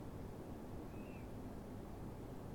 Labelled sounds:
European Golden Plover (Pluvialis apricaria)
- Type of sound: nocturnal flight call
- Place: Pont de l'Université (near Lyon), Rhône, Auvergne-Rhône-Alpes, France
- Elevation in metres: 170
- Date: 2022-11-23 03:30